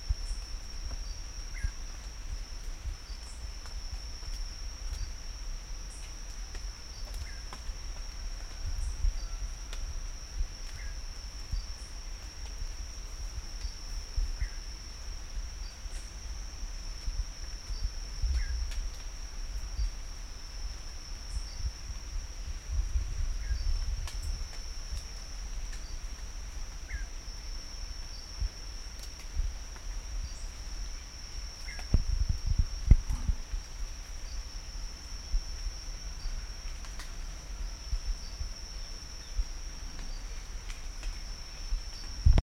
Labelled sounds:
Large Elaenia (Elaenia spectabilis)
- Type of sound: call
- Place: Iporá, State of Goiás, Brazil
- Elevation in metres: 600
- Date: 2013-12-19 06:23
- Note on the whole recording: The specimen was recorded in altered riparian forest in "Fazenda Macaco". This record is part of the data for Mateus França de Souza's studies